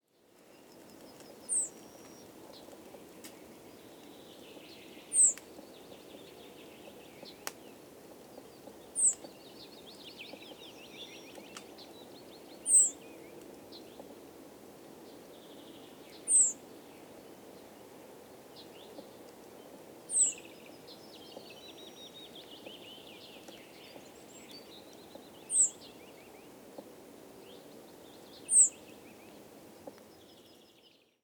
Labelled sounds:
Yellowhammer (Emberiza citrinella)
- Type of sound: alarm call
- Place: Gmina Wyry (near Wyry), mikołowski, śląskie, Poland
- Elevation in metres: 260
- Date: 2021-04-26 19:42